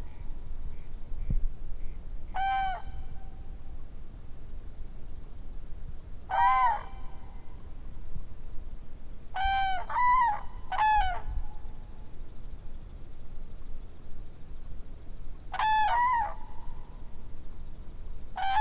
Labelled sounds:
Common Crane (Grus grus)
- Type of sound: call